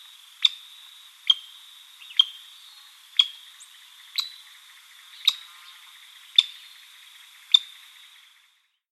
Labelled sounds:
Maranon Crescentchest (Melanopareia maranonica)
- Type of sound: call
- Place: Chinchipe, Zamora-Chinchipe, Ecuador
- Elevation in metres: 1100
- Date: 2015-01-09 08:30